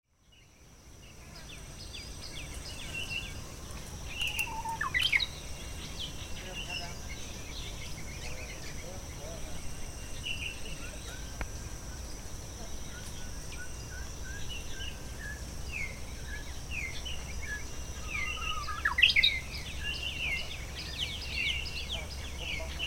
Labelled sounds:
Manchurian Bush Warbler (Horornis canturians)
- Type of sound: song
- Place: Nam Kham Nature Reserve, Chiang Saen District, Chiang Rai, Thailand
- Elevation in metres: 360
- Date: 2014-03-01 10:10